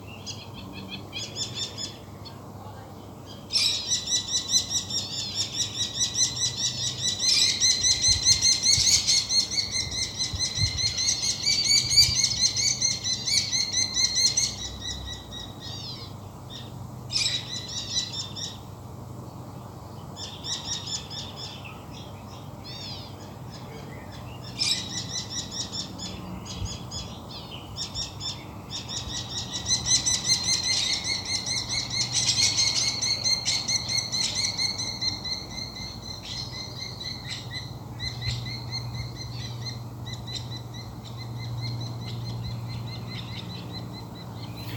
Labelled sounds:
Red-winged Parrot (Aprosmictus erythropterus)
- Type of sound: call
- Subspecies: coccineopterus
- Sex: female, male
- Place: Charles Darwin University, Darwin Municipality, Northern Territory, Australia
- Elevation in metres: 10
- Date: 2021-05-13 14:11
- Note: agitated calls from female seemingly directed towards male; male gives loud squawks when attacked by aggressive female